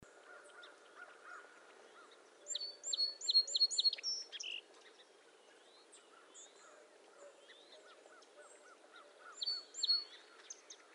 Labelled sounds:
Song Sparrow (Melospiza melodia)
- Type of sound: song
- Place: Oxford, Lafayette County, Mississippi, United States
- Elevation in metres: 90
- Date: 2015-10-30 08:00
- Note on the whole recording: Perched in the top of a shrub. Second male (possibly XC288000) singing (counter-singing?) in the background. FFT filter in Adobe Audition, Blackman window, 2048 pts, 400Hz-14kHz bandpass. State waterfowl refuge along the margins of USACE flood control reservoir. Strip along the lake margins ~1km wide of moist soil grassland with mix of forbs, native warm season grasses (Andropogon, Schyzachyrium, Eragrostis, Aristida, etc.), and some sparse woody vegetation (Cephalanthus, Quercus saplings, etc.) bounded by oak hickory forest and, in places, pine plantation. Three or four shallow waterfowl impoundments partially flooded in the winter